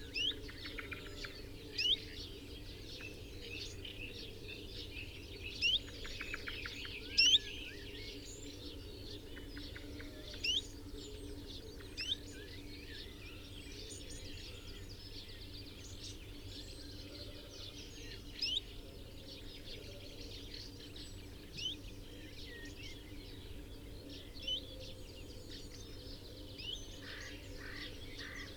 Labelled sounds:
Common Chiffchaff (Phylloscopus collybita)
- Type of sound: call